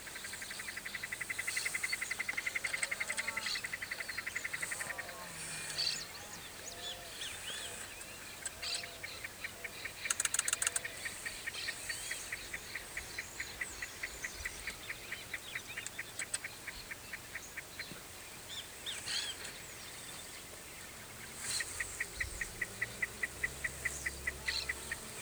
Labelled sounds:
South American Snipe (Gallinago paraguaiae)
- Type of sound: call
- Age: adult
- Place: Aceguá, Rio Grande do Sul, Brazil
- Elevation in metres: 130
- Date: 2023-07-30